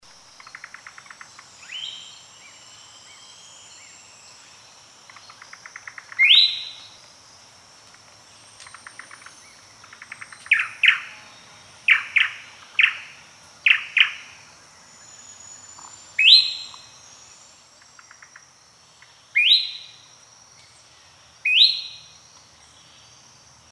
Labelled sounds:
Blue-backed Manakin (Chiroxiphia pareola)
- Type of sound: call, song
- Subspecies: pareola
- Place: Mata do Crasto, Município de Santa Luzia do Itanhy, Sergipe, Brazil
- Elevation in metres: 10
- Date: 2001-11-10 06:04
- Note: Coastal white sand forest. Several birds vocalizing. These are calls A and B in our DVD-ROM 'Birds of Brazil'